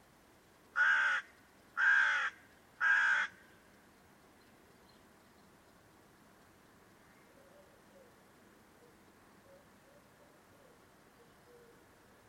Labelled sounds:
Hooded Crow (Corvus cornix)
- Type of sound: call